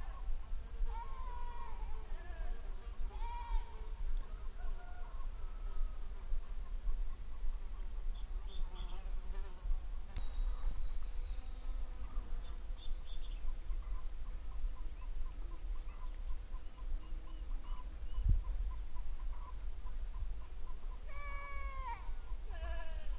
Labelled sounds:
Piura Chat-Tyrant (Ochthoeca piurae)
- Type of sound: call